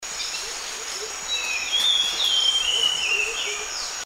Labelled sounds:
Blue-black Grosbeak (Cyanoloxia cyanoides)
- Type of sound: song
- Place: Bosque del Rio Tigre Lodge, Osa Peninsula, Costa Rica
- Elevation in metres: 130
- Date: 2014-01-20 08:30